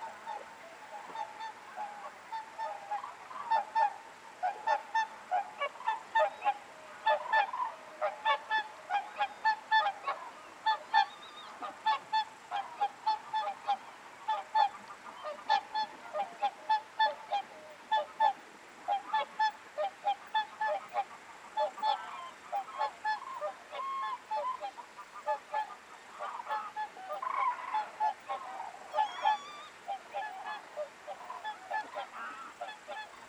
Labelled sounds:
Whooper Swan (Cygnus cygnus)
- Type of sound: call